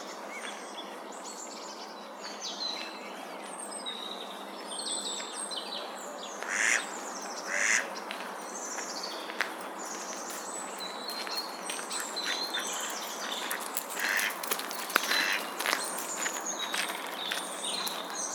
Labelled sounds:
Mallard (Anas platyrhynchos)
- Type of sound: song